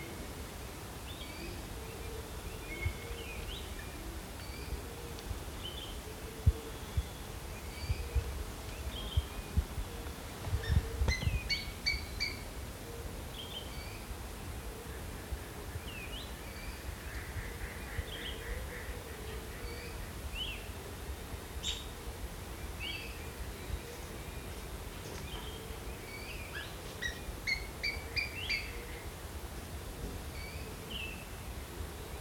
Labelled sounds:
Black-throated Tody-Tyrant (Hemitriccus granadensis)
- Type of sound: call